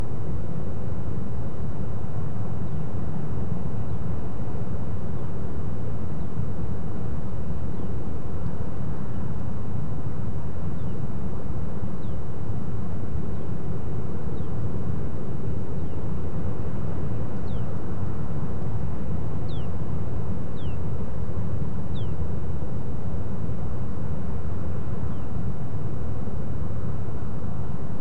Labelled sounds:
Snow Bunting (Plectrophenax nivalis)
- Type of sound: flight call
- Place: Tory Island, County Donegal, County Donegal, Ireland
- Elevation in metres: 10
- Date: 2021-10-21 08:30